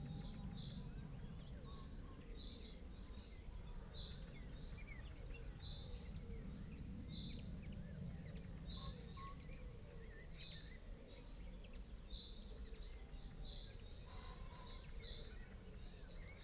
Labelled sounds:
Willow Warbler (Phylloscopus trochilus)
- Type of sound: song